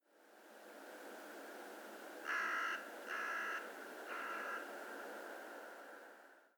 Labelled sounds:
Hooded Crow (Corvus cornix)
- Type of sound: flight call
- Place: Tychy Hetmańska (near Tychy), Tychy, śląskie, Poland
- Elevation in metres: 260
- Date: 2020-08-01 05:18